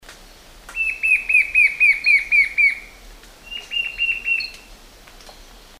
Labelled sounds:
Fringe-backed Fire-eye (Pyriglena atra)
- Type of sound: song
- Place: Horto Marcanair, Jandaíra, Bahia., Brazil
- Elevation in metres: 100
- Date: 2009-04-21 08:55
- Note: Macho e fêmea